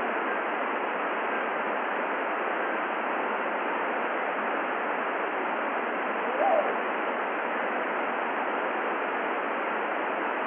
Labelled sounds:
African Wood Owl (Strix woodfordii)
- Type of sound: call